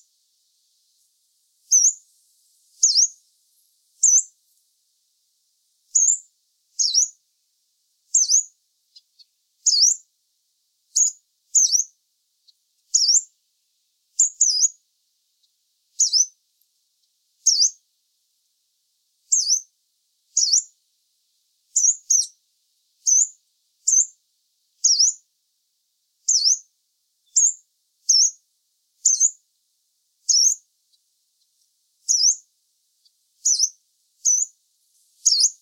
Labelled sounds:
Yellow-browed Warbler (Phylloscopus inornatus)
- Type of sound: call